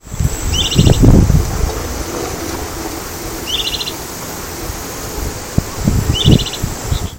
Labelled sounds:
Bran-colored Flycatcher (Myiophobus fasciatus)
- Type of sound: call
- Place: Laguna del Diario, Maldonado, Uruguay
- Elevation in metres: 0
- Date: 2014-02-18 10:00
- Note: bird perched near the lagoon